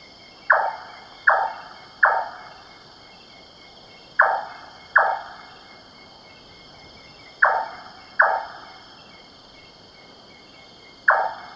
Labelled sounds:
Large-tailed Nightjar (Caprimulgus macrurus)
- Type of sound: song